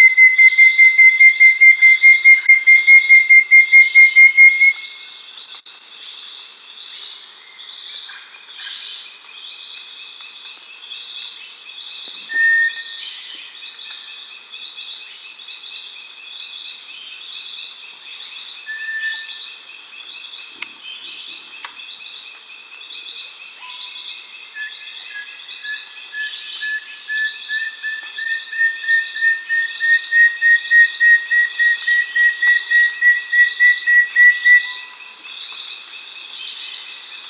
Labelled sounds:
Southern Nightingale-Wren (Microcerculus marginatus)
- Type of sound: song